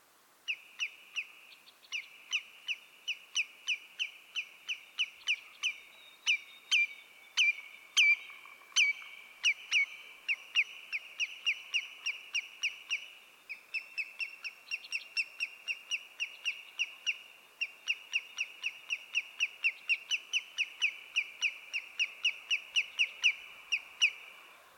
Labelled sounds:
Common Greenshank (Tringa nebularia)
- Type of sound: alarm call
- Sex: female
- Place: Gridino, Kemsky District, Kareliya Republits, Russian Federation
- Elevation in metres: 20
- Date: 2019-07-09 6:30
- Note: bird exciting close to the nest/young